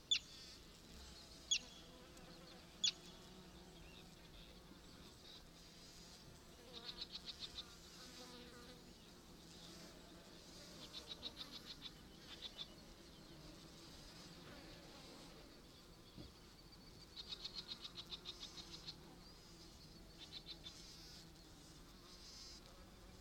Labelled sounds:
Arctic Tern (Sterna paradisaea)